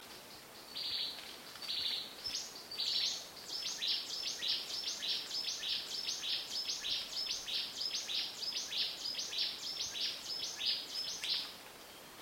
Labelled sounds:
Cabanis's Wren (Cantorchilus modestus)
- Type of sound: song
- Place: Versalles, Nicaragua
- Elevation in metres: 1000
- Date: 2016-12-29 09:00